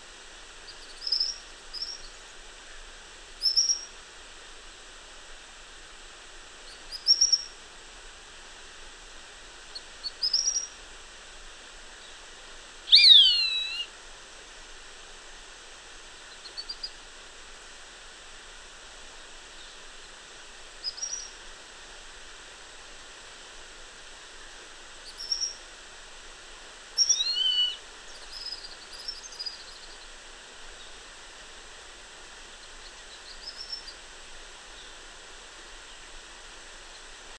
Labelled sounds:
Roadside Hawk (Rupornis magnirostris)
- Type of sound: song